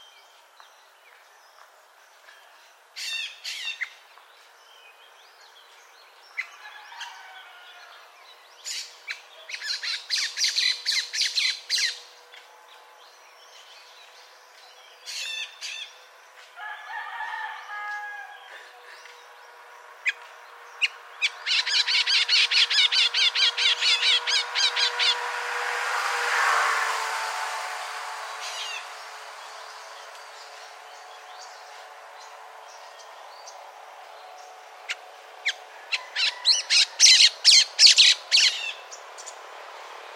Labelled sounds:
Streak-breasted Bulbul (Hypsipetes siquijorensis)
- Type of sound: call